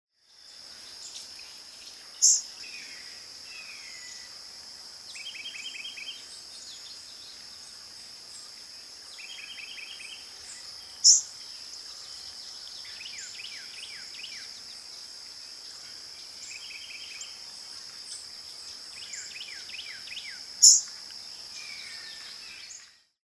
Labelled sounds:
Painted Bunting (Passerina ciris)
- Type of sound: call
- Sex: male
- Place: Orlando Wetlands, Christmas, Orange County, Florida, United States
- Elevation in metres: 0
- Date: 2018-02-23 08:24